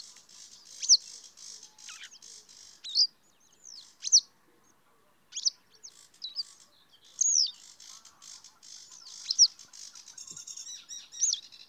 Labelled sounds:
Western Yellow Wagtail (Motacilla flava)
- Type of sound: song